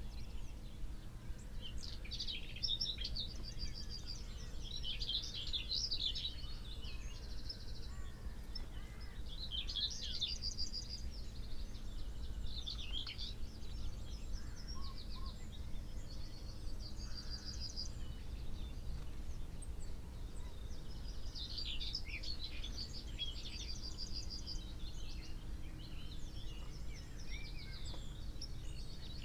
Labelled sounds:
Common Whitethroat (Curruca communis)
- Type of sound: song